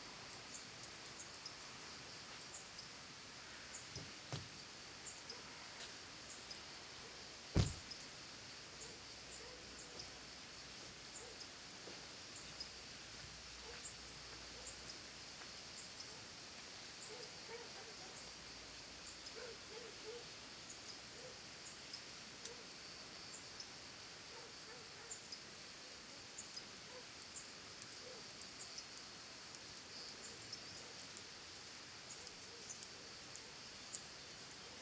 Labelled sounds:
Mediterranean Flycatcher (Muscicapa tyrrhenica)
- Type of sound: call